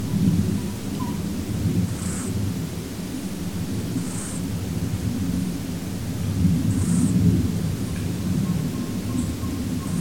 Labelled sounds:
Northern Saw-whet Owl (Aegolius acadicus)
- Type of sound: begging call, call
- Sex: male, uncertain
- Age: adult, nestling
- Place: Cedar Spring, San Gabriel Mountains, Los Angeles County, California, United States
- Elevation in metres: 2100
- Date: 2020-07-15 20:30
- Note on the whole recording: Toots by an adult male near an occupied nest and begging sounds from nestlings in the nest. Recorded automatically by a Wildlife Acoustics Song Meter Mini; no people were present during the recording. The recorder was attached to a tree about 12 meters below the nest. Habitat: open forest on a north-facing slope with white fir, sugar pine, Jeffrey pine, incense cedar, and canyon live oak. The nest was in a white fir. Edits: trimmed, DC offset removed, and normalized to -3 dB